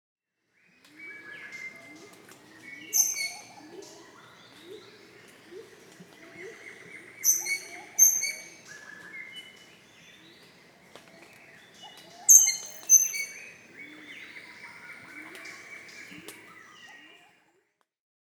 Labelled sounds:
Spotted Catbird (Ailuroedus maculosus)
- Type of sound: call
- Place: Julatten, Mareeba Shire, Queensland, Australia
- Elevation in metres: 460
- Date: 2020-01-15 08:00
- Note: Variety of high-pitched calls